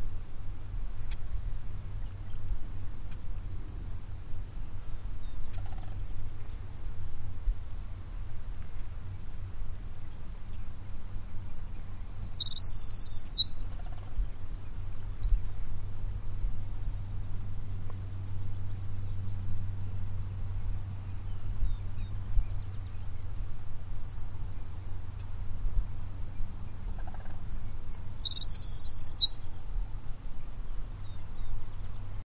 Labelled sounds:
Savannah Sparrow (Passerculus sandwichensis)
- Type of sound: song